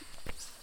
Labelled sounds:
Long-billed Hermit (Phaethornis longirostris)
- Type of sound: call
- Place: Bosque Del Rio Tigre Lodge, Costa Rica
- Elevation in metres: 80
- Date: 2020-03-06 11:00